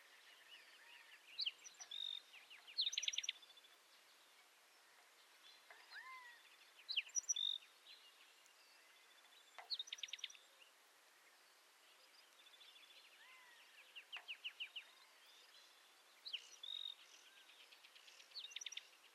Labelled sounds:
Black-throated Sparrow (Amphispiza bilineata)
- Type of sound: song